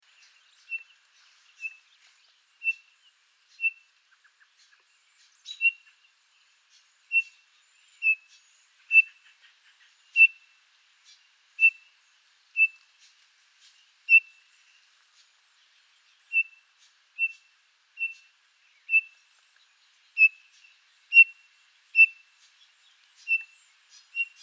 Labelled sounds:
Townsend's Solitaire (Myadestes townsendi)
- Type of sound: call
- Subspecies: townsendi
- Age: adult
- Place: Portal, Arizona, United States
- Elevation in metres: 1400
- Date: 2022-12-16 10:43
- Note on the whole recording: single bird calling from high in a sycamore tree, moving over toward the end to a juniper where it is feeding; another in the background; interval shortened at 3:09, chorus of several calling birds, low gain, but gives the effect